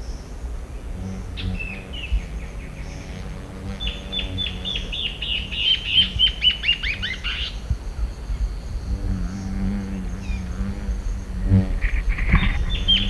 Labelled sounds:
Peruvian Warbling Antbird (Hypocnemis peruviana)